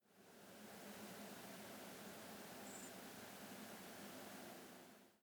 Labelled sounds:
Common Blackbird (Turdus merula)
- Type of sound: nocturnal flight call
- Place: Tychy Hetmańska (near Tychy), Tychy, śląskie, Poland
- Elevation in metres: 260
- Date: 2020-02-19 02:38
- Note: Nocturnal recording in the city, high pass filter 1000 Hz, 6 dB, ZOOM H1n